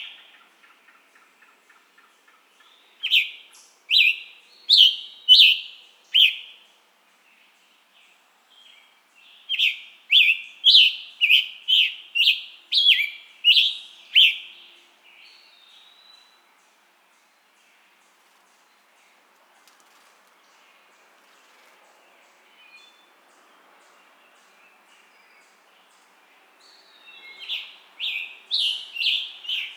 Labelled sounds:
Scarlet Tanager (Piranga olivacea)